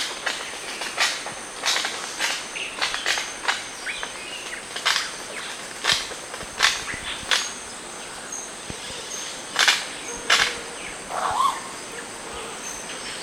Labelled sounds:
Casqued Oropendola (Cacicus oseryi)
- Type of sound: call, song
- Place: Manu Wildlife Centre, Madre de Dios, Peru
- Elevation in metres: 300
- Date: 2009-08-19 12:30